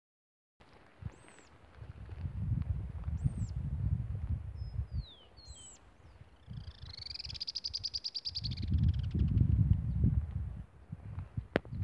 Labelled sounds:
Stout-billed Cinclodes (Cinclodes excelsior)
- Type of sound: song
- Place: Los Nevados paramo, Colombia
- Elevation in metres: 3600
- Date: 2017-07-24 07:00